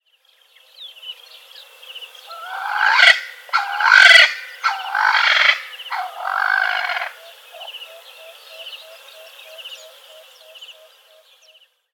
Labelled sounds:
Swainson's Spurfowl (Pternistis swainsonii)
- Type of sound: call
- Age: adult
- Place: City of Matlosana (near Hartbeesfontein), Southern DC, North West, South Africa
- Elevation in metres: 1500
- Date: 2021-01-08 07:00
- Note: Calling from ground as they forage